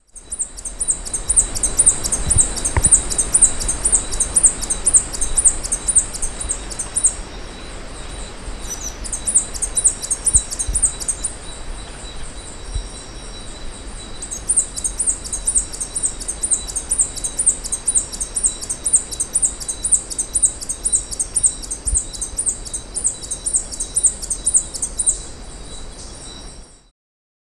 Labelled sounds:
Violet-headed Hummingbird (Klais guimeti)
- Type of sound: Lek, song
- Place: Arenal Volcano National Park, San Carlos, Provincia de Alajuela, Costa Rica
- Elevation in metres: 550
- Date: 2019-01-17 08:00
- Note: A lek of males singing constantly